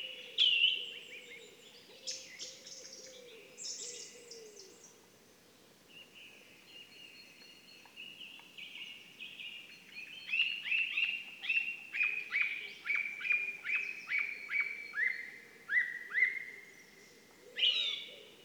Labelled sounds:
Song Thrush (Turdus philomelos)
- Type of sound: song